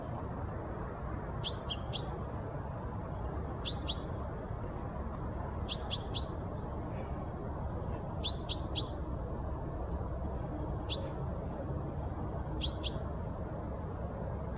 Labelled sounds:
Rustic Bunting (Emberiza rustica)
- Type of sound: call
- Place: Jyväskylä sub-region (near Jyväskylä), Jyväskylä, Central Finland, Finland
- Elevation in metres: 8
- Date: 2021-08-30 07:10